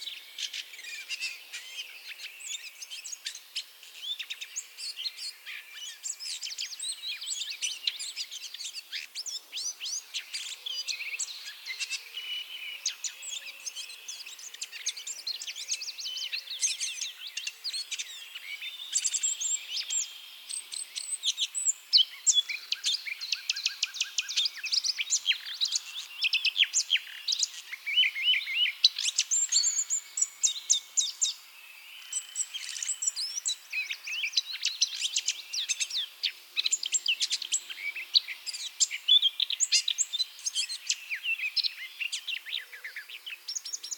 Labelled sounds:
Eurasian Blackcap (Sylvia atricapilla)